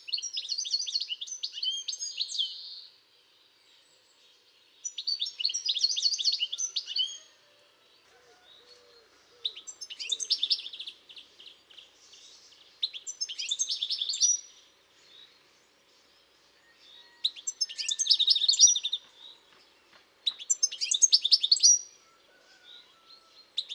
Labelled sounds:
European Goldfinch (Carduelis carduelis)
- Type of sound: song